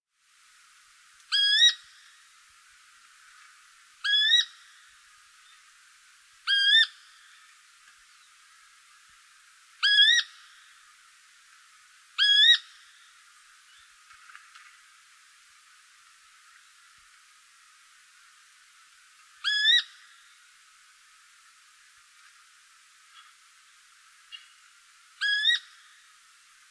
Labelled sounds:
Rufous Spinetail (Synallaxis unirufa)
- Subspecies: ochrogaster